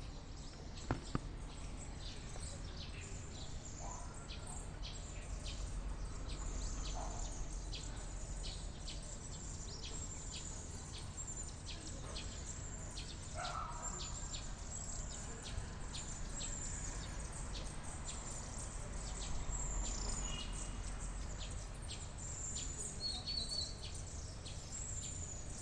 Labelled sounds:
Black-throated Bushtit (Aegithalos concinnus)
- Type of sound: call